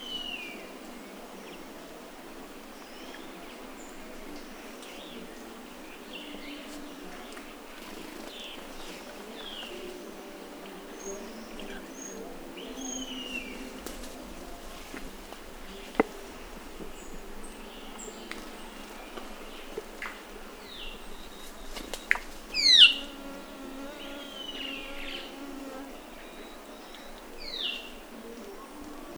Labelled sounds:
Band-tailed Manakin (Pipra fasciicauda)
- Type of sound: canto